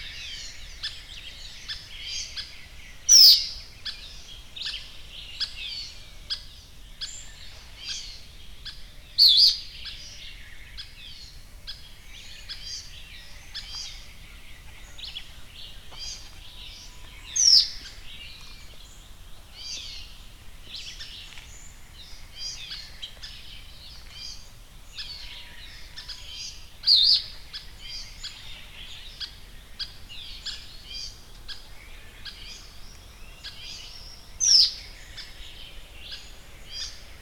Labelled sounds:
Greenish Elaenia (Myiopagis viridicata)